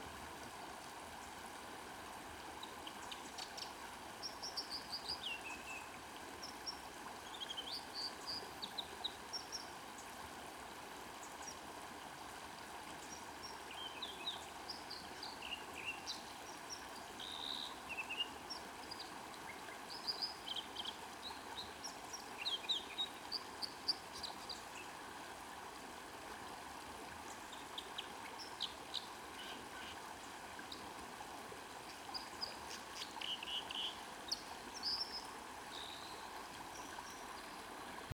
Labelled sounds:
American Dipper (Cinclus mexicanus)
- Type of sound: song